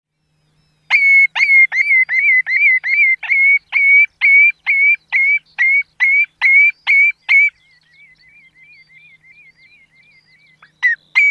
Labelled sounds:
Common Redshank (Tringa totanus)
- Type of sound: call, song
- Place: Coastal meadows near Põgari-Sassi, Estonia
- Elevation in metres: 0
- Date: 2018-05-22 08:51
- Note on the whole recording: Very close. When he flew away unseen around 0:45 another one landed not very far away, This one flew at 1:33 to the camera and made soft calls. Only the second one seen. Recorded from webcam coastal meadows Põgari-Sassi, Estonia